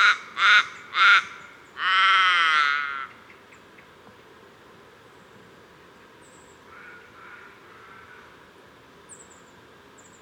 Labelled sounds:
Forest Raven (Corvus tasmanicus)
- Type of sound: call